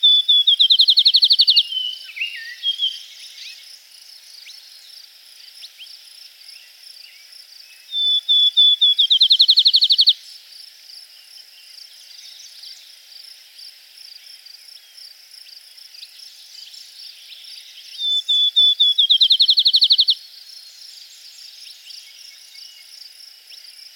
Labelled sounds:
Field Sparrow (Spizella pusilla)
- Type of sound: song